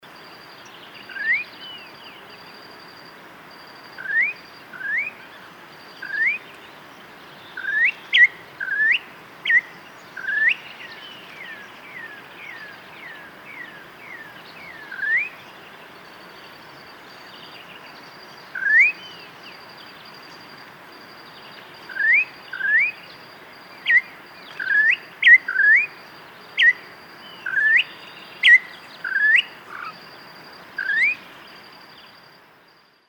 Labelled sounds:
Campo Troupial (Icterus jamacaii)
- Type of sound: call
- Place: Palmeiras, Chapada Diamantina, Bahia., Brazil
- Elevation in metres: 800
- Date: 2004-03-28 07:24
- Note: Rio Preto. Bushy caatinga